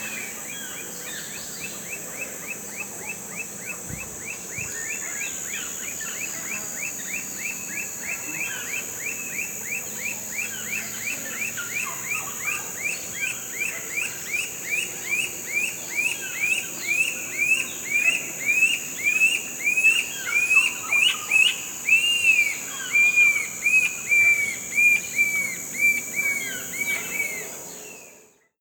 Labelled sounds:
Black-breasted Puffbird (Notharchus pectoralis)
- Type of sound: song
- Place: Achiote Road, Colón Province, Panama
- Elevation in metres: 30
- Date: 2019-01-26 08:30